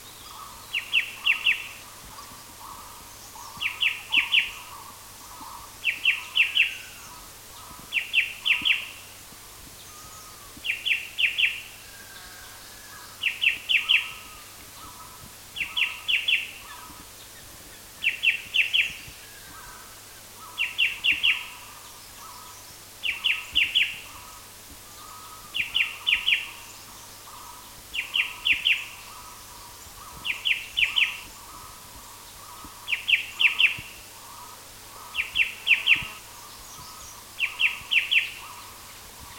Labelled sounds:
Blyth's Shrike-babbler (Pteruthius aeralatus)
- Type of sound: song
- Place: Doi Inthanon National Park, Summit, Thailand
- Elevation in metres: 2500
- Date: 1986-01-24 10:10
- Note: One in canopy at forest edge